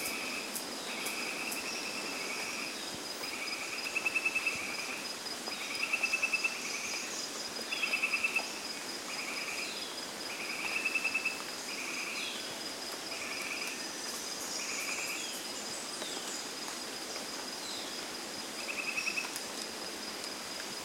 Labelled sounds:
White-crowned Tapaculo (Scytalopus atratus)
- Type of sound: song